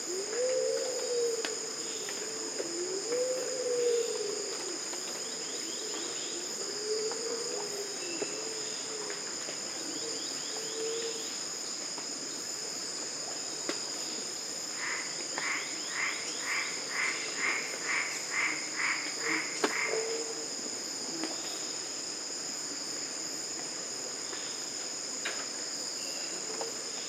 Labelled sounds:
Grey-headed Fruit Dove (Ptilinopus hyogastrus)
- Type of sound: song